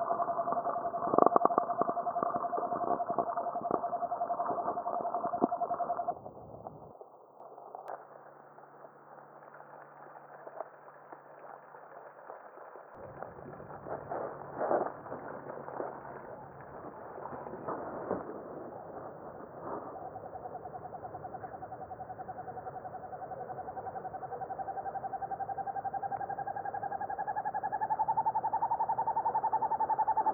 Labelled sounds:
Yungas Screech Owl (Megascops hoyi)
- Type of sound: call